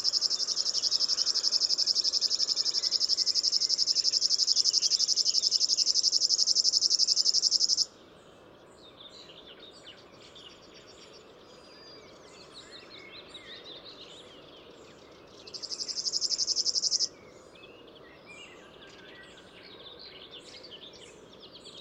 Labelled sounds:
River Warbler (Locustella fluviatilis)
- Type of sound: song